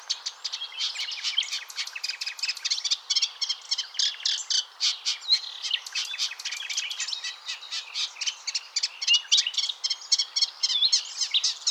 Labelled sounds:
Eurasian Reed Warbler (Acrocephalus scirpaceus)
- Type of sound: song
- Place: El Condado (near Almonte), Huelva, Andalucía, Spain
- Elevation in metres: 0
- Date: 2018-05-04 21:30